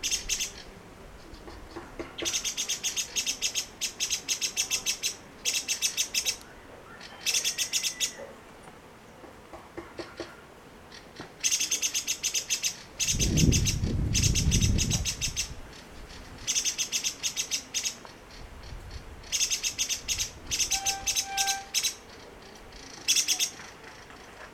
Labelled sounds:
Song Thrush (Turdus philomelos)
- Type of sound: alarm call